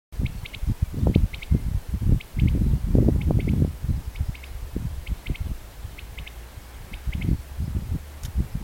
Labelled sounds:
Common Quail (Coturnix coturnix)
- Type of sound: song
- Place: Boxtel, Boxtel, Noord-Brabant, Netherlands
- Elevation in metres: 10
- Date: 2011-06-08 18:54